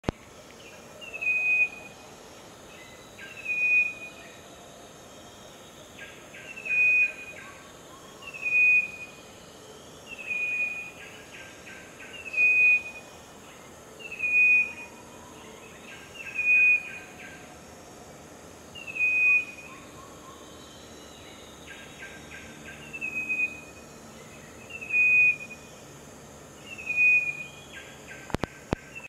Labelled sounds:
Striped Wren-Babbler (Kenopia striata)
- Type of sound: song
- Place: Lenggor Forest, Johor, Malaysia
- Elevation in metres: 50
- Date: 2019-06-07 09:00